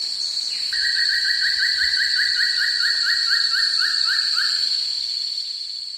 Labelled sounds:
Buff-throated Woodcreeper (Xiphorhynchus guttatus)
- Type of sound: song
- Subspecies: polystictus
- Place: Saül, French Guiana
- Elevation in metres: 220
- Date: 2017-08-25 16:30
- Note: Sentier Grand Boeuf Mort